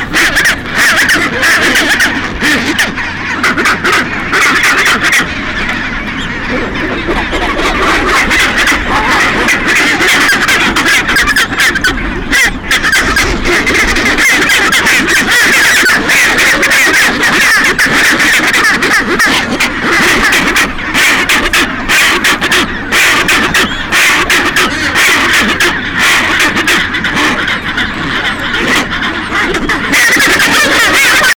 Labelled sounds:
Chinstrap Penguin (Pygoscelis antarcticus)